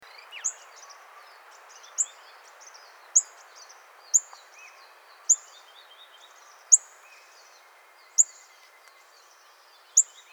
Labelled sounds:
Ashy-throated Warbler (Phylloscopus maculipennis)
- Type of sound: call
- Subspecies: maculipennis
- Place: Mishmi, above Hunli (3), Arunachal Pradesh, India
- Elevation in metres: 2400
- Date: 2013-04-13 07:15